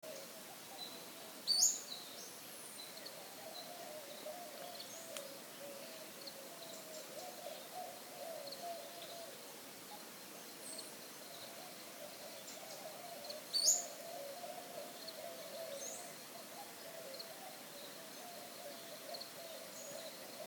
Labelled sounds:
Pacific-slope Flycatcher (Empidonax difficilis)
- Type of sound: call
- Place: Cibola, La Paz, Arizona, United States
- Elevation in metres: 70
- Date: 2013-05-28 08:08